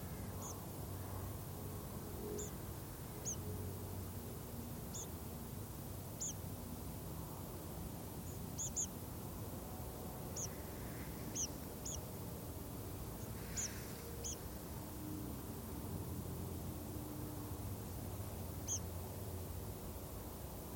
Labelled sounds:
Tree Pipit (Anthus trivialis)
- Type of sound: flight call
- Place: Deelen, Ede, Gelderland, Netherlands
- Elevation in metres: 80
- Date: 2015-08-29 08:00